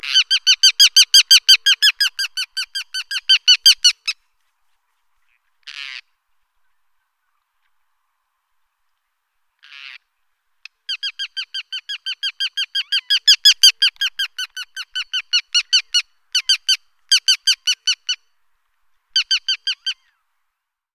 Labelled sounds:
Forster's Tern (Sterna forsteri)
- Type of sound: Calls, attacking calls, and clicks while in flight
- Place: Freezeout Lake WMA, Fairfield, Montana, United States
- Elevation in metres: 1645
- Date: 2008-06-23 16:49
- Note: All calls were made in flight. The louder calls were aimed directly at the recordist, though I was standing on a busy public highway. Road noise filtered out